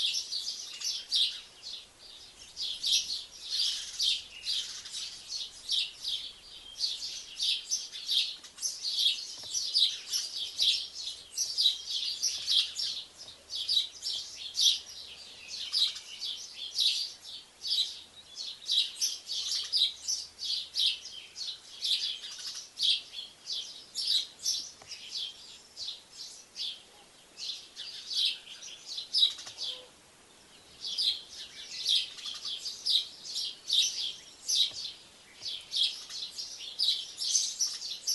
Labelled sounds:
House Sparrow (Passer domesticus)